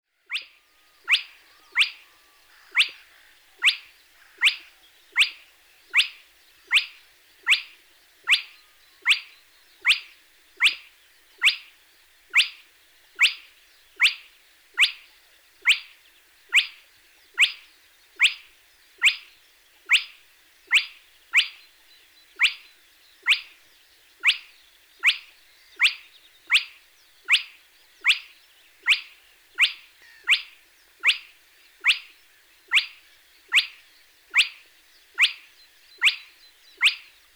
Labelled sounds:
Spotted Crake (Porzana porzana)
- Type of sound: song
- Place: Hornborgasjön, Västra Götaland, Sweden
- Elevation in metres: 120
- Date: 1968-06-18 00:00